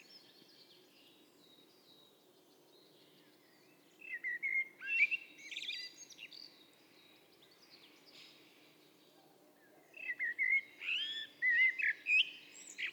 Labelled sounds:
Common Blackbird (Turdus merula)
- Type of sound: song